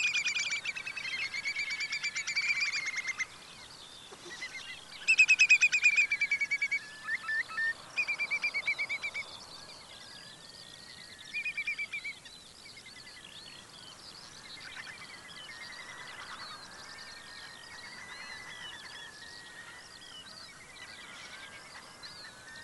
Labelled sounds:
Eurasian Whimbrel (Numenius phaeopus)
- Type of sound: flight call